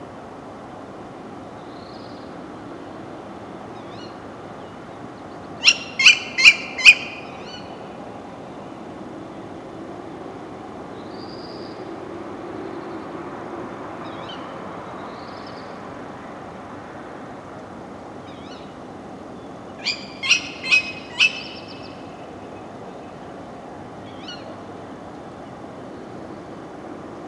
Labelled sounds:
Tawny Owl (Strix aluco)
- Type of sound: call